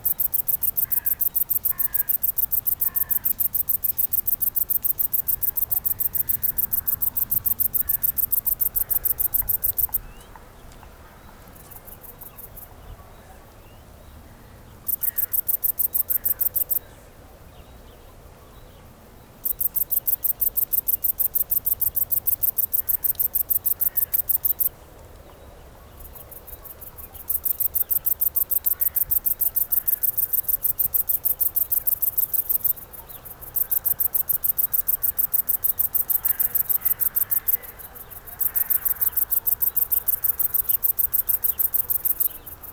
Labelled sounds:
Sepia Bush-cricket (Sepiana sepium)
- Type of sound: calling song